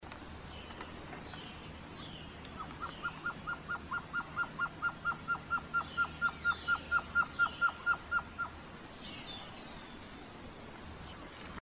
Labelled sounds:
Blue-crowned Trogon (Trogon curucui)
- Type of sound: song
- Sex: male
- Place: Pava Negra Nature Reserve - Florencia, Caquetá., Colombia
- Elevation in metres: 1400
- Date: 2020-10-10 16:30